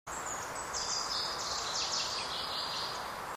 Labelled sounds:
Cetti's Warbler (Cettia cetti)
- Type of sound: song
- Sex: male
- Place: parque del alamillo, sevilla, andalucía, Spain
- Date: 2015-11-10
- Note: En este parque se ha utilizado principalmente vegetación autóptona, incluídos muchos macizos de matorral que son poco frecuentes en otros parques. Además se ha aprovechado el curso del río Guadalquivir para hacer dos lagunas. Por estos motivos y por su influencia fluvial el lugar cuenta con una gran diversidad faunística